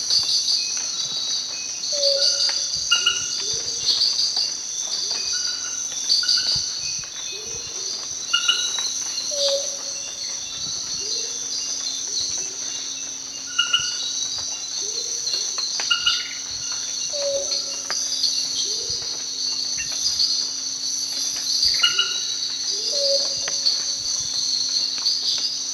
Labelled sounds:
Zigzag Heron (Zebrilus undulatus)
- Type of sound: song